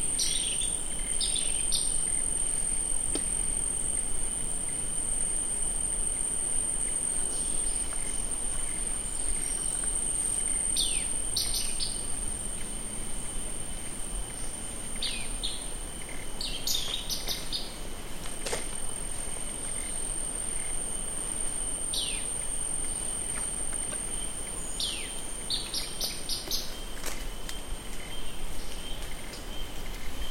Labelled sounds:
Golden-headed Manakin (Ceratopipra erythrocephala)
- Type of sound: song